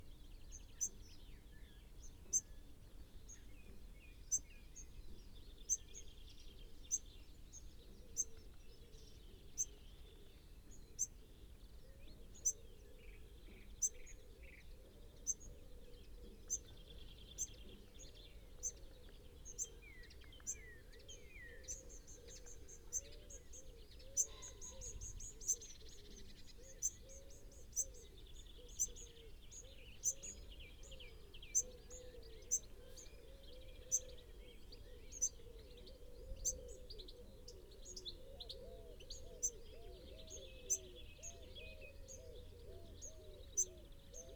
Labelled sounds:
Dunnock (Prunella modularis)
- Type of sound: call
- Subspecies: modularis
- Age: juvenile
- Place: Ryedale District (near Helperthorpe), North Yorkshire, England, United Kingdom
- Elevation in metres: 80
- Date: 2020-05-26 06:36